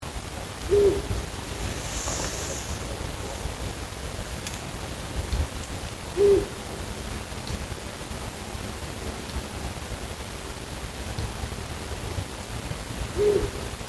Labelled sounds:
Eurasian Eagle-Owl (Bubo bubo)
- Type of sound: song
- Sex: male
- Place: Linköping, Linköping Municipality, Östergötlands län, Sweden
- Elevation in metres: 80
- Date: 2022-03-13 20:00